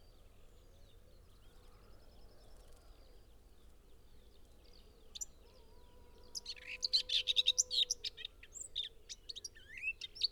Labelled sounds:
Common Whitethroat (Curruca communis)
- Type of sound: song